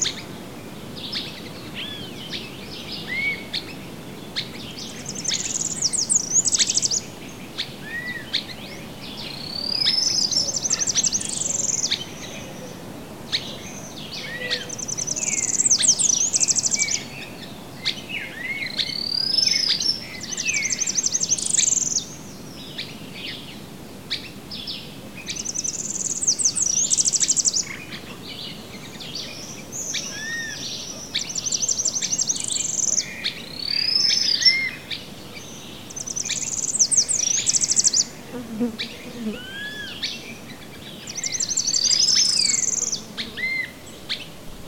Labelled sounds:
Tropical Parula (Setophaga pitiayumi)
- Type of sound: song